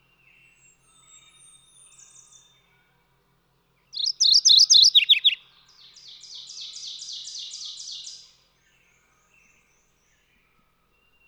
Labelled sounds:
Mourning Warbler (Geothlypis philadelphia)
- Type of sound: song